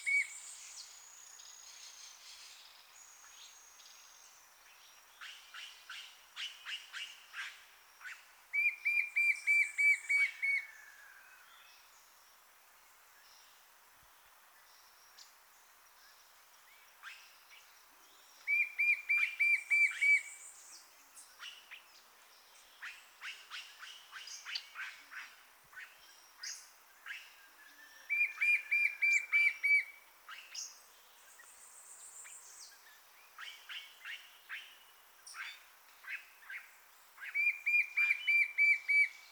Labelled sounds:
White-shouldered Fire-eye (Pyriglena leucoptera)
- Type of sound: song